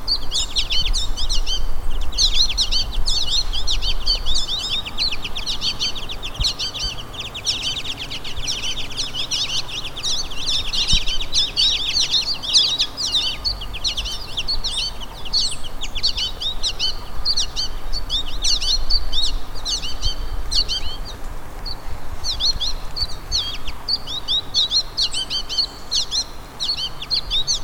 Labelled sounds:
American Goldfinch (Spinus tristis)
- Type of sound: call